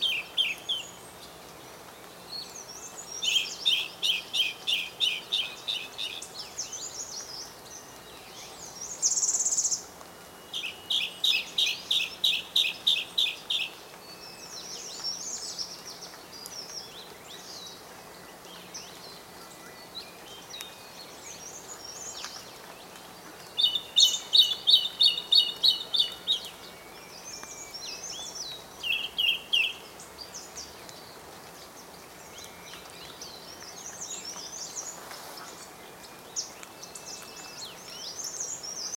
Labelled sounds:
Zappey's Flycatcher (Cyanoptila cumatilis)
- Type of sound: song